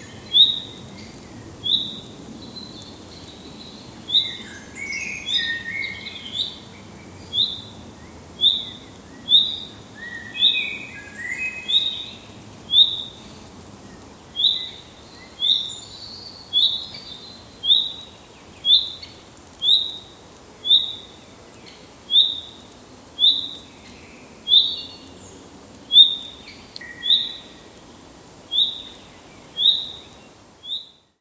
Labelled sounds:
Common Chaffinch (Fringilla coelebs)
- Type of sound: call